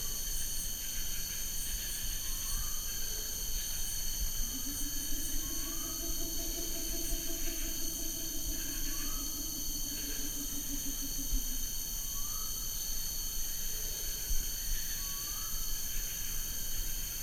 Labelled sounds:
Seram Boobook (Ninox squamipila)
- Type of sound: song